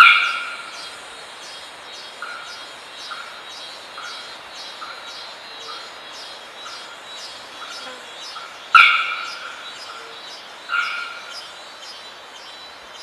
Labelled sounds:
Bearded Bellbird (Procnias averano)